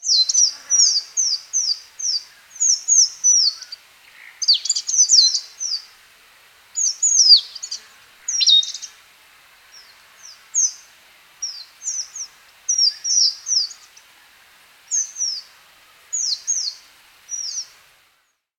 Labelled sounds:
Chestnut-rumped Thornbill (Acanthiza uropygialis)
- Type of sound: call, song
- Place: Bowra Station, near Cunnamulla, Queensland, Australia
- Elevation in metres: 200
- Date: 2015-10-14 10:00